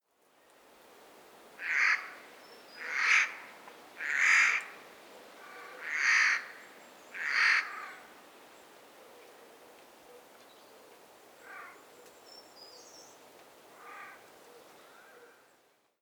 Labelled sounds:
Eurasian Jay (Garrulus glandarius)
- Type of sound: call
- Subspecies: glandarius
- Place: Mercantour National Park (near Breil-sur-Roya), Alpes-Maritimes, Provence-Alpes-Côte d'Azur, France
- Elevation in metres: 800
- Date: 2015-04-06 11:00
- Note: High-pass filter (600Hz, 6dB)